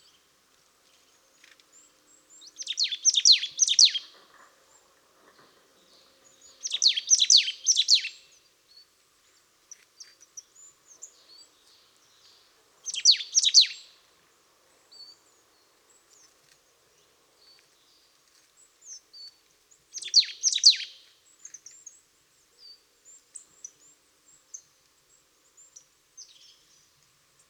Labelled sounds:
Marsh Tit (Poecile palustris)